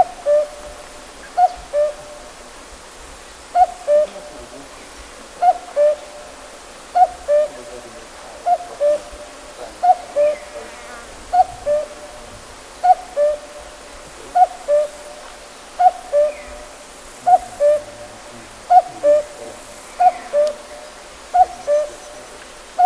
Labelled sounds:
Common Cuckoo (Cuculus canorus)
- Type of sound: song